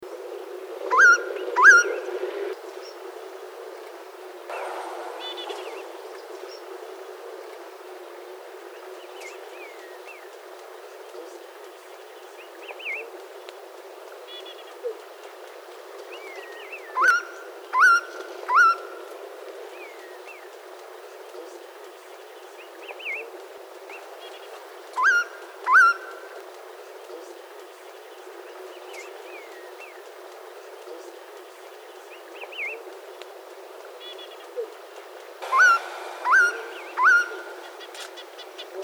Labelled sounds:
Giant Laughingthrush (Ianthocincla maxima)
- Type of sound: song
- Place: Baxi Forest, nr RuoErGai, Sichuan, China
- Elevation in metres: 3200
- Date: 2012-05-27 08:00
- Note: Same bird as XC110767. Response to playback